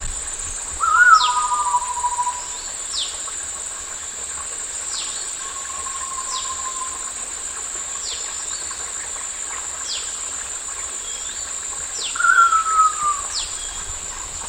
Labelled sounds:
Blue-headed Pitta (Hydrornis baudii)
- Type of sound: song
- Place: Tabin Wildlife Preserve, Lahad Datu, Sabah, Malaysia
- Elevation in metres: 280
- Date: 2013-08-24 07:00